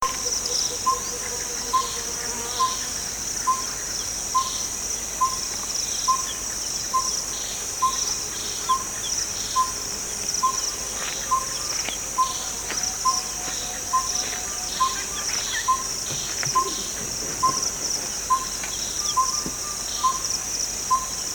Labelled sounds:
Red-rumped Tinkerbird (Pogoniulus atroflavus)
- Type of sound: song
- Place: Ankasa NR, Ghana
- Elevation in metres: 100
- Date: 2019-11-08 14:30